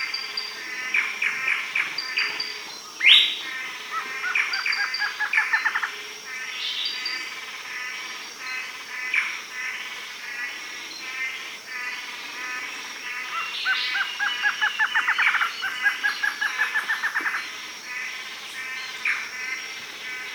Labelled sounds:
Blue-backed Manakin (Chiroxiphia pareola)
- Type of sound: vocalizations while displaying